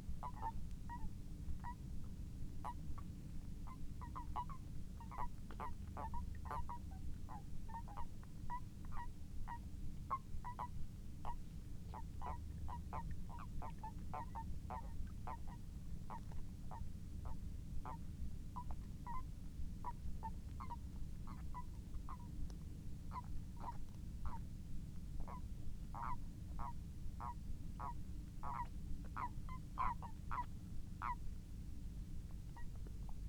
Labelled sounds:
Common Toad (Bufo bufo)
- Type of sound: advertisement call